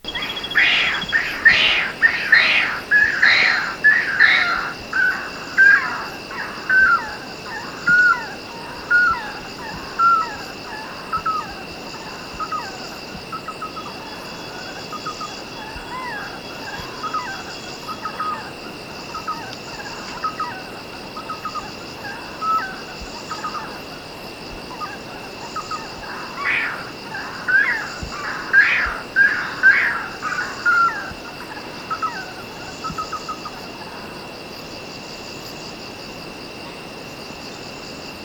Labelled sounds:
Pale-vented Bush-hen (Amaurornis moluccana)
- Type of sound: call
- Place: Kali Batu Putih, Halmahera, Indonesia
- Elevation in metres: 90
- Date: 1997-08-02